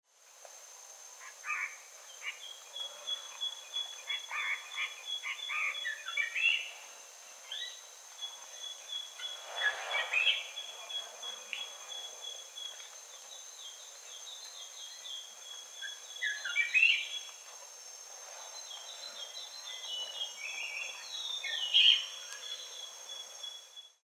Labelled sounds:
Olive-breasted Greenbul (Arizelocichla kikuyuensis)
- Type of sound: call
- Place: Mgahinga National Park, Kisoro, Uganda
- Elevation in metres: 2400
- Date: 2015-02-24 15:25